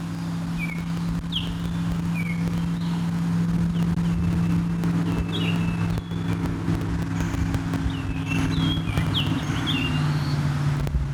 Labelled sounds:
Baltimore Oriole (Icterus galbula)